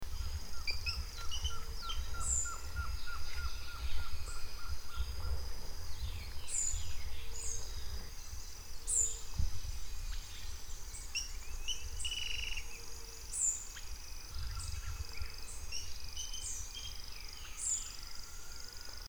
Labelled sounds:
Eared Pygmy Tyrant (Myiornis auricularis)
- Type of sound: song
- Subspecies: auricularis
- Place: Forestal Belga (Cruce Caballero), San Pedro, Misiones, Argentina
- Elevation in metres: 420
- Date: 2019-10-19 10:00